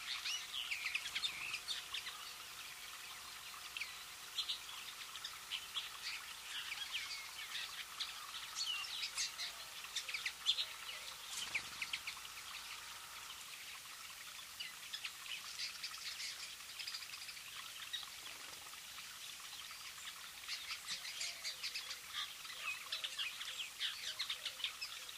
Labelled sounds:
Common Linnet (Linaria cannabina)